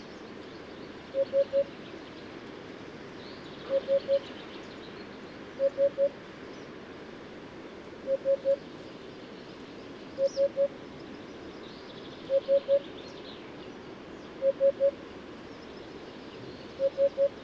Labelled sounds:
Eurasian Hoopoe (Upupa epops)
- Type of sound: song